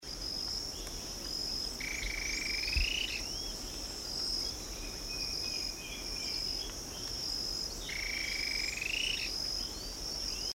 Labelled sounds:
Yellow Tyrannulet (Capsiempis flaveola)
- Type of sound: song
- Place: Ubatuba, SP. Corcovado, Brazil
- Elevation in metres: 380
- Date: 1996-02-01 07:00
- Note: open secondary growth in cleared humid forest